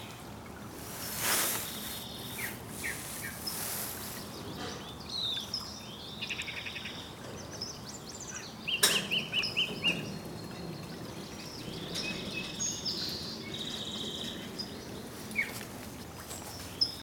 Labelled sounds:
Yellow-breasted Chat (Icteria virens)
- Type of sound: song
- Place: Watsonville, Santa Cruz County, California, United States
- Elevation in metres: 0
- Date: 2016-05-09 07:00
- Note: overcast, B0, 57 F